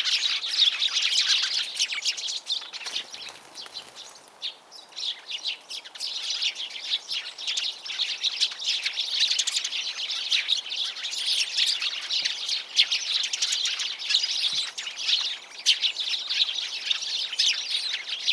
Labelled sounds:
Eurasian Tree Sparrow (Passer montanus)
- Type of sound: call